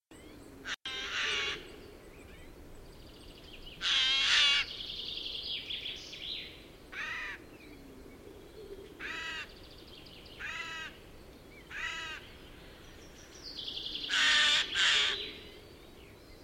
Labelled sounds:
Eurasian Jay (Garrulus glandarius)
- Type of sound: call
- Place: Kralicky Sneznik Mts., Eastern Bohemia, Czech Republic
- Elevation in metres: 700
- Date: 2010-04-18 08:31
- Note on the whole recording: Bird is sitting on a top fo a spruce